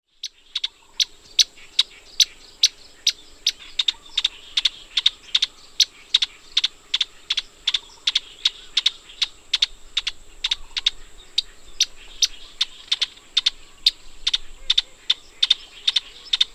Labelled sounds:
Striated Grassbird (Megalurus palustris)
- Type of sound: song
- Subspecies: forbesi
- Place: Candaba Marshes, Luzon, Philippines
- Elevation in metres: 50